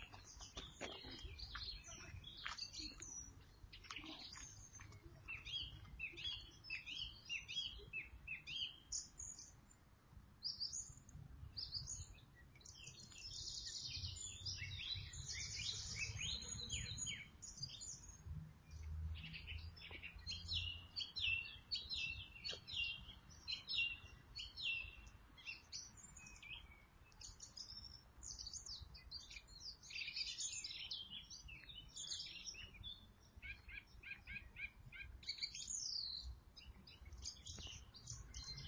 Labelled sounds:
Song Thrush (Turdus philomelos)
- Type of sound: song